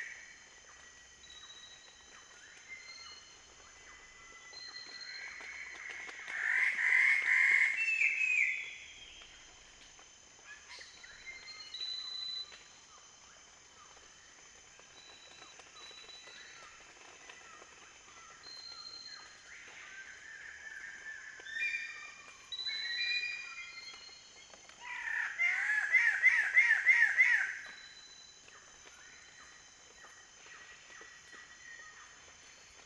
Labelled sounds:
Standardwing (Semioptera wallacii)
- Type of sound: song